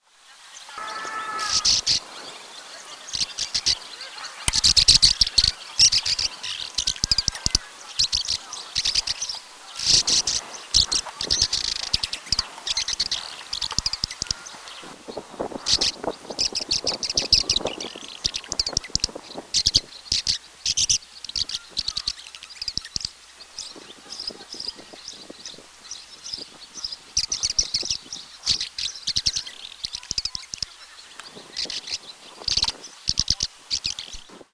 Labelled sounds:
Pale Martin (Riparia diluta)
- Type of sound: song
- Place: Tunkinskiy rayon, Buryatiya Republits, Russian Federation
- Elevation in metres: 700
- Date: 2008-06-08 13:30